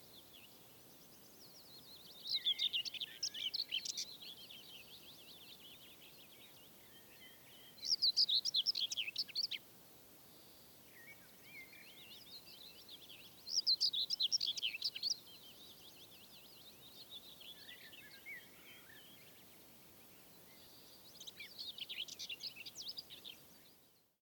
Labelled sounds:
Common Whitethroat (Curruca communis)
- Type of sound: song